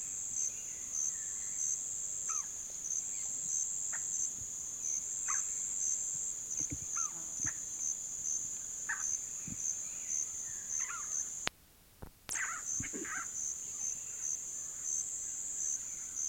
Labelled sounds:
Jet Antbird (Cercomacra nigricans)